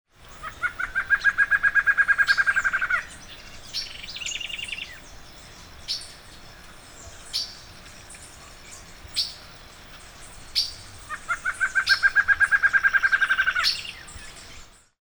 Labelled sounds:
Lined Antshrike (Thamnophilus tenuepunctatus)
- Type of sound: song
- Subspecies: tenuifasciatus
- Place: Wildsumaco, 5km NW Guagua Sumaco, Napo, Ecuador
- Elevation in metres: 1450
- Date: 2011-01-29 9:10
- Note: Natural vocalization. From tangles in second growth